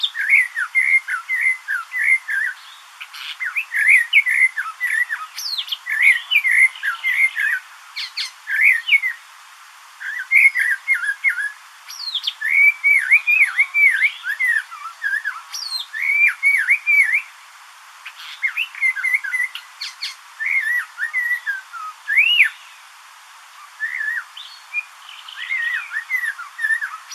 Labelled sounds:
Red-capped Robin-Chat (Cossypha natalensis)
- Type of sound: song
- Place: Port Alfred, Eastern Cape, South Africa
- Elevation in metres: 0
- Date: 2015-04-06 10:42